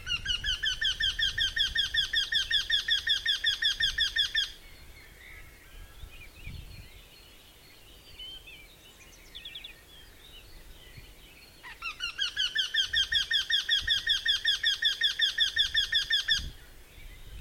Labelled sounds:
Eurasian Wryneck (Jynx torquilla)
- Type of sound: song
- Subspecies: torquilla
- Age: adult
- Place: Tardos, Tata District, Komárom-Esztergom, Hungary
- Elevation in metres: 300
- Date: 2021-04-18 09:00
- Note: Typical song. Sex unknown as both male and female 'sing' and they are alike - not sexually dimorphic plumage-wise (other recordists please note). Recording not edited in any way